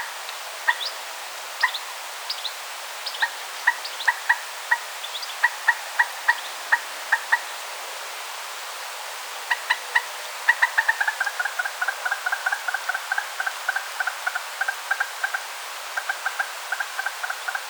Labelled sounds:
Common Moorhen (Gallinula chloropus)
- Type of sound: call